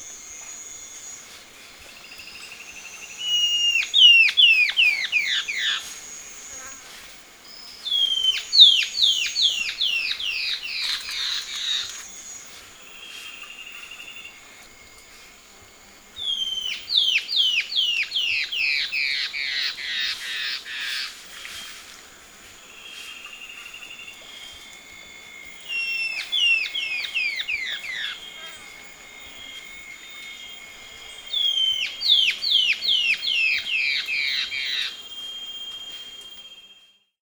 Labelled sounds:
Bare-eyed Antbird (Rhegmatorhina gymnops)
- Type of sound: song